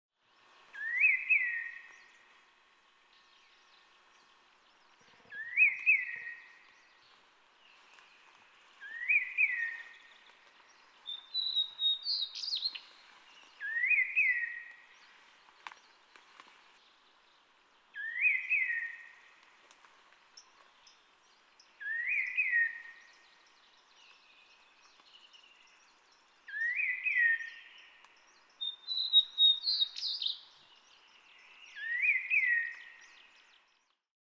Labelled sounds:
Elliot's Laughingthrush (Trochalopteron elliotii)
- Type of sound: song
- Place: Beishan National Forest Park, Qinghai, China
- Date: 2019-07-07 07:00
- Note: ID certainty 80%, or else Plain Laughingthrush